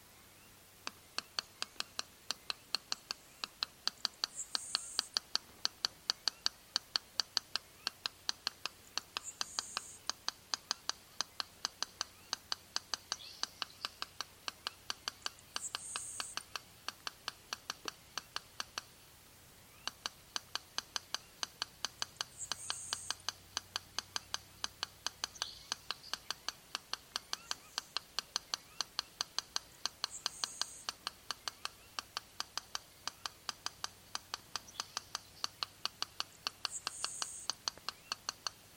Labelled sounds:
Yellow Rail (Coturnicops noveboracensis)
- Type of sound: clicking
- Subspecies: noveboracensis
- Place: Invermay No. 305 (near Invermay), Division No. 9, Saskatchewan, Canada
- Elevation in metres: 550
- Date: 2013-06-03 22:55
- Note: Modifications: None Recorded with portable Sony IC Recorder (ICD-PX312). Bird located approximately 30 meters from recorder. Recording made following YERA survey which used call playback